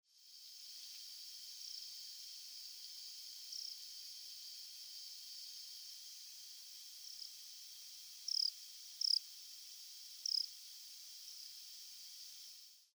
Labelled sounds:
Merida Wren (Cistothorus meridae)
- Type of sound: call
- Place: Loma Redonda-La Aguada, PN Sierra Nevada, Estado de Merida, Venezuela
- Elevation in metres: 3600
- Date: 2000-02-19 11:53
- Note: Response after play back